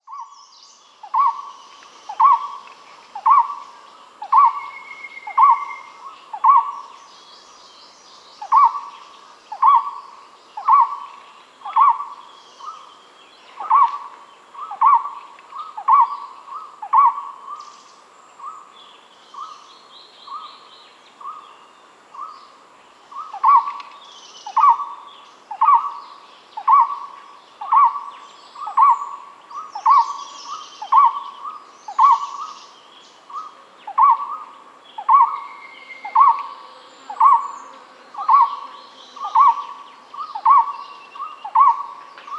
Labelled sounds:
Golden-throated Barbet (Psilopogon franklinii)
- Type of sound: song
- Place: Doi Pha Hom Pok National Park (Doi Lang East), Thailand
- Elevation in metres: 1800
- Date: 2019-02-19 09:10